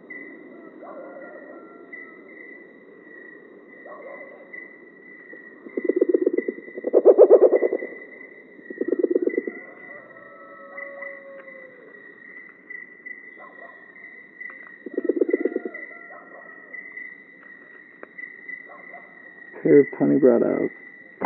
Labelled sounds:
Spectacled Owl (Pulsatrix perspicillata)
- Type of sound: call